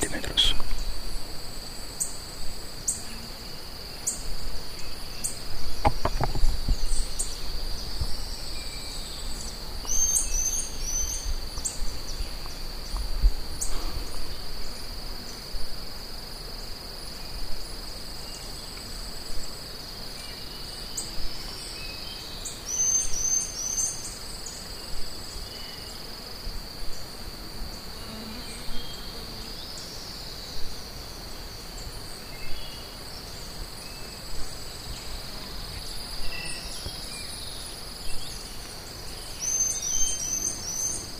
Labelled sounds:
Buff-banded Tyrannulet (Mecocerculus hellmayri)
- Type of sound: song